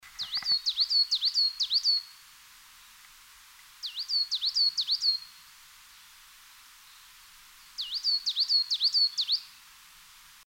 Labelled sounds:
Coal Tit (Periparus ater)
- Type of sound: song
- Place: Tatzelwurm trail, Oberbayern, Bayern, Germany
- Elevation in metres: 800
- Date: 2017-05-18 08:30